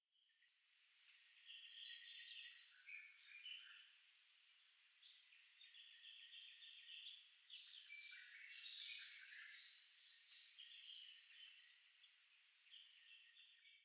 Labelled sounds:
Grey-throated Babbler (Stachyris nigriceps)
- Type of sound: song
- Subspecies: yunnanensis
- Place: Pha Ngern valley and viewpoint, Vang Vieng, Vientiane Province, Laos
- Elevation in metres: 500
- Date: 2021-01-08 08:00